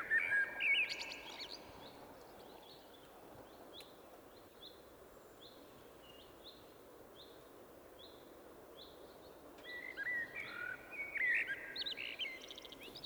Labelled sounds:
Common Blackbird (Turdus merula)
- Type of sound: song